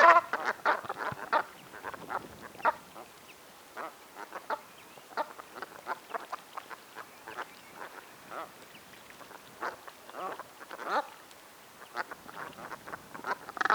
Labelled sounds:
Brant Goose (Branta bernicla)